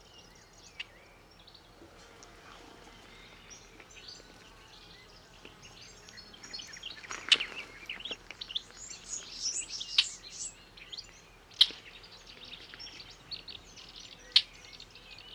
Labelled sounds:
Great Reed Warbler (Acrocephalus arundinaceus)
- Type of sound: call
- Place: Arrondissement de Bastia (near Rogliano), Haute-Corse, Corsica, France
- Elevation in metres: 10
- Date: 2023-05-05 09:00